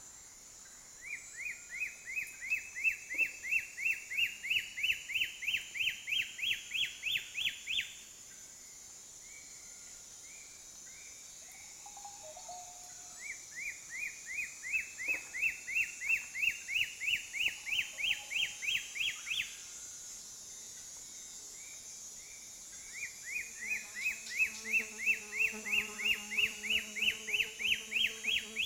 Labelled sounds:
Wing-banded Antbird (Myrmornis torquata)
- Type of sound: song
- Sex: male
- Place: Reserve Naturelle Regionale Tresor, Roura, French Guiana
- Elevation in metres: 240
- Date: 2012-09-07 07:10
- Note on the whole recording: Distance to mic. 8m. Perched 3.5m above ground on horiz branch responding to playback. Sentier Botanique